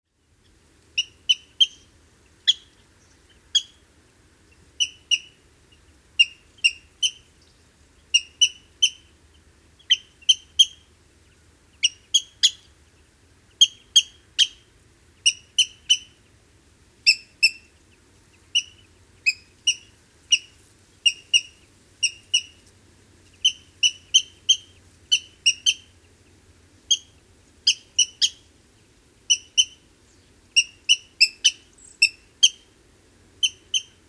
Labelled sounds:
Water Rail (Rallus aquaticus)
- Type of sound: call, alarm
- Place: Reservatet, Grenen, Skagen, Frederikshavn Municipality, North Denmark Region, Denmark
- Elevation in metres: 0
- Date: 2021-11-16 12:00
- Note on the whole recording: A single bird alarm?-calling in the reed bed